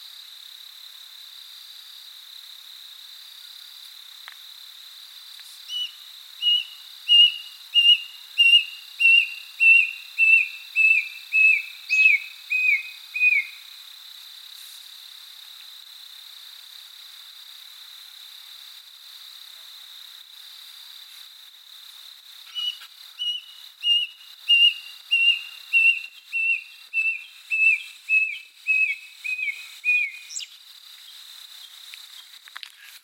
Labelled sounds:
Brush Cuckoo (Cacomantis variolosus)
- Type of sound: song
- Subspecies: oreophilus
- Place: Enga Province; Kumul Lodge, Papua New Guinea
- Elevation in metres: 2800
- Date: 2019-09-10 09:30
- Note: Call from single individual